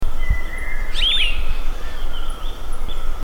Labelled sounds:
Scarlet Finch (Carpodacus sipahi)
- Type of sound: call
- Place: Eaglenest Wildlife Sanctuary, Arunachal Pradesh, India
- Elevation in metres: 2150
- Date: 2012-04-21 09:00
- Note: Single call note from female on top of tall bare tree